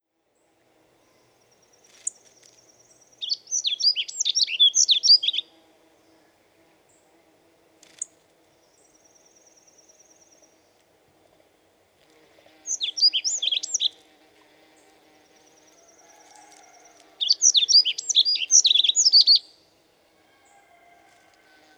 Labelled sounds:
Yellow-throated Bunting (Emberiza elegans)
- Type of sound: call, song
- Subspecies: elegans
- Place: Muchinka, Russian Federation
- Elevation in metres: 160
- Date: 2016-05-19 05:33